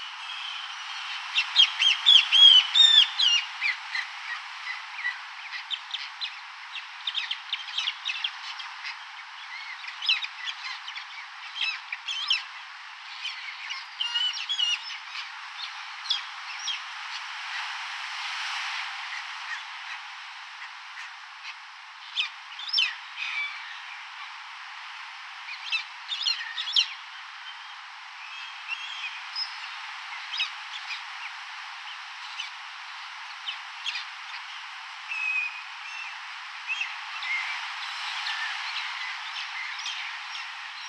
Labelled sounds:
Red-legged Cormorant (Poikilocarbo gaimardi)